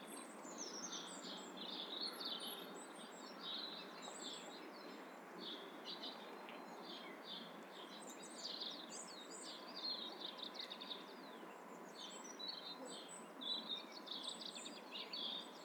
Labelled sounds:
House Sparrow (Passer domesticus)
- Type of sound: call